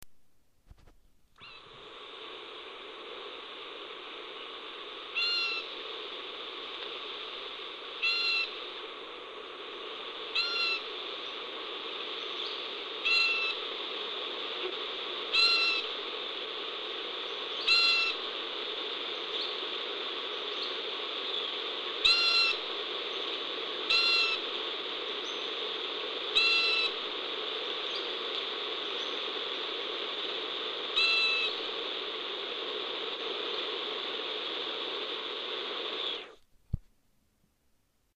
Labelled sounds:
Green-backed Camaroptera (Camaroptera brachyura)
- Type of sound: alarm call
- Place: Woodville Big Tree, South Africa
- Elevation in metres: 258
- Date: 2011-03-28 18:00